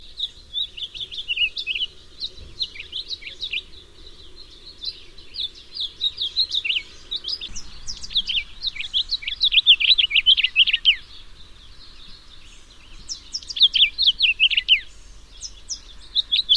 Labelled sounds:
House Finch (Haemorhous mexicanus)
- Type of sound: call, song
- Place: SAn Agustin Etla, Lombriabono, Mexico
- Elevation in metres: 1700
- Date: 2014-03-03 06:30